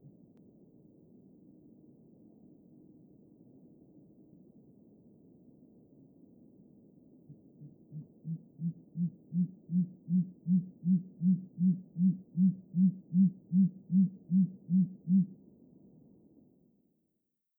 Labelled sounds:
Great Grey Owl (Strix nebulosa)
- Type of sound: song